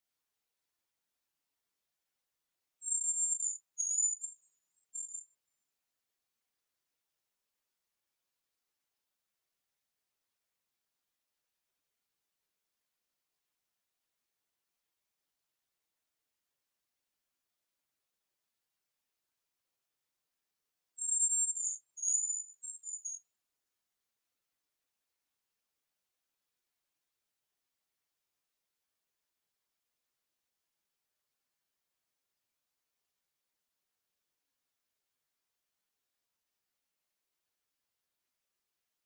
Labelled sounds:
Hazel Grouse (Tetrastes bonasia)
- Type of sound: song full
- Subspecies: bonasia
- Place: 57°45'29.38'N, 24°34'5.11'E, Latvia
- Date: 2009-08-26 6:00
- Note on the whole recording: full song repatated in 2,5 min interwals